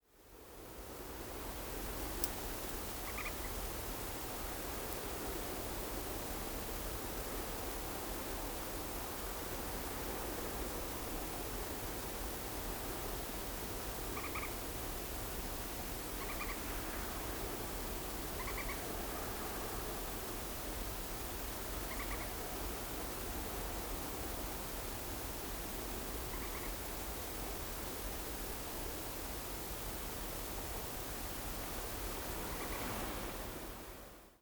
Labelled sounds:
Common Moorhen (Gallinula chloropus)
- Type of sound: nocturnal flight call
- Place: Niton, Isle of Wight, England, United Kingdom
- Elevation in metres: 90
- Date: 2021-04-01 00:43
- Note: NFCs. 00:02. 00:14. Amp/fade